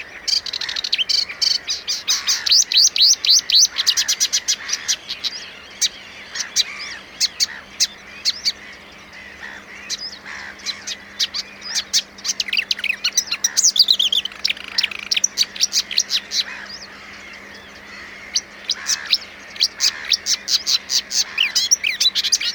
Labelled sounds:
Marsh Warbler (Acrocephalus palustris)
- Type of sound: song